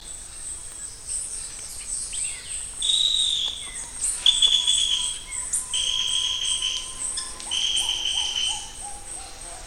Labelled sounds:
Scale-crested Pygmy Tyrant (Lophotriccus pileatus)
- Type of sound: call, song
- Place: Palmichal area, Carabobo, Venezuela
- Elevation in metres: 600
- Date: 2000-08-13 10:00
- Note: ID certainty 100%. (Archiv. tape 116 side A track 45 seq. A)